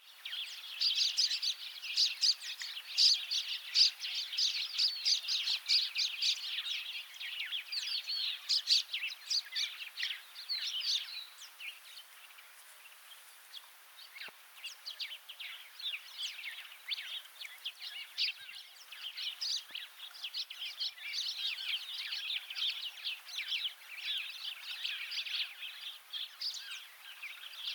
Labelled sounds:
Cut-throat Finch (Amadina fasciata)
- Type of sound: call
- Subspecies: fasciata
- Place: Lac Tanma, Thies, Senegal
- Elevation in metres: 0
- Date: 2019-12-22 08:15
- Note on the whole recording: Small flock calling from bushes. Possibly also some Red-billed Queleas audible in recording